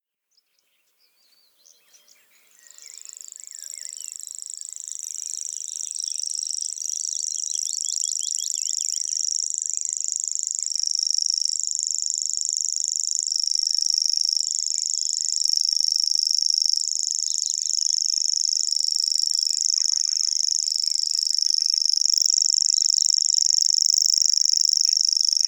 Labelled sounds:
Common Grasshopper Warbler (Locustella naevia)
- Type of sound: song
- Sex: male
- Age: adult
- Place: Waterrijk-oost, Netherlands
- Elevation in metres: 10
- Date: 2021-04-25 07:46